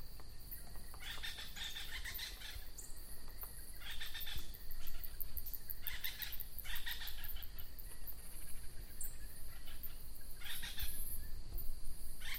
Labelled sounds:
Acorn Woodpecker (Melanerpes formicivorus)